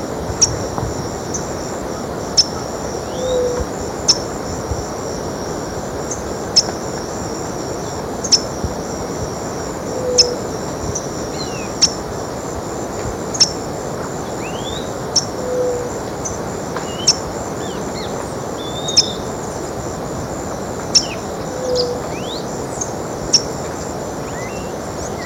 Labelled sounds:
Masked Crimson Tanager (Ramphocelus nigrogularis)
- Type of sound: call